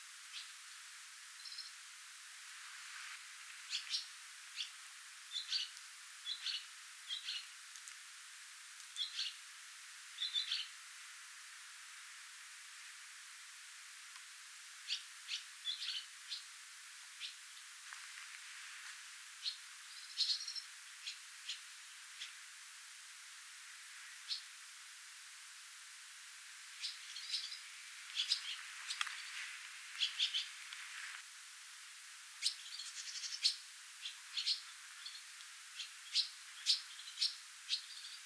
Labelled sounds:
Barn Swallow (Hirundo rustica)
- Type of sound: song
- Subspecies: tytleri
- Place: Rechka Mishiha village at Baikal Ringing Station, Tankhoy, Irkutsk, Russian Federation
- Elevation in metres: 461
- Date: 2018-05-26 15:48
- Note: Volume increase and high pass using Audacity. Also, have cut away noise also a long sequence of silence